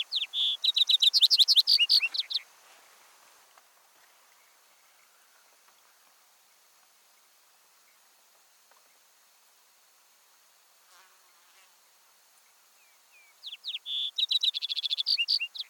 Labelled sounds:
Vesper Sparrow (Pooecetes gramineus)
- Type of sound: song